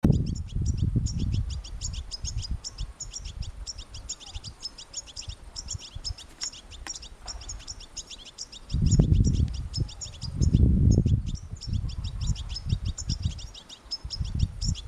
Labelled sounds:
European Goldfinch (Carduelis carduelis)
- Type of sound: call
- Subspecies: carduelis
- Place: Toky, Pidvolochys'kyi district, Ternopil's'ka oblast, Ukraine
- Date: 2013-07-25